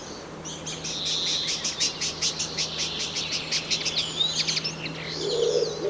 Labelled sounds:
Common Linnet (Linaria cannabina)
- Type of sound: song
- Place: Gedser, Danmarksgade, Denmark
- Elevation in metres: 8
- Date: 2017-04-16 06:30